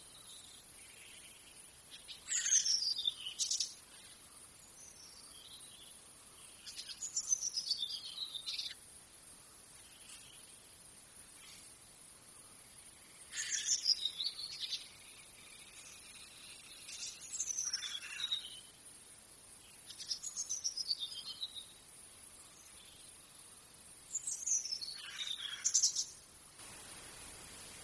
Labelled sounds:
Fulvous-chested Jungle Flycatcher (Cyornis olivaceus)
- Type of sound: song